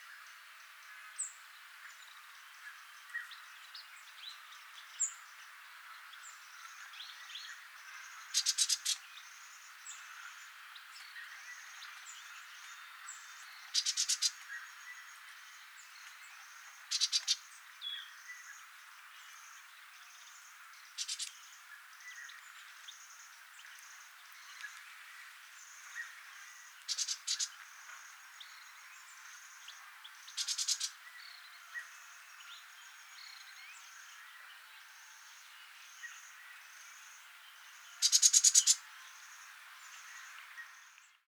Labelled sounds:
Green-backed Tit (Parus monticolus)
- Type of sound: call